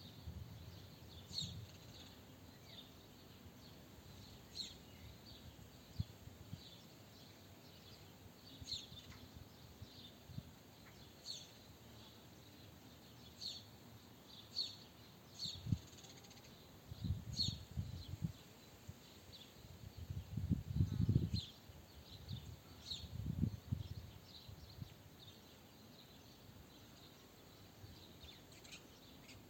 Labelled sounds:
House Sparrow (Passer domesticus)
- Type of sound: call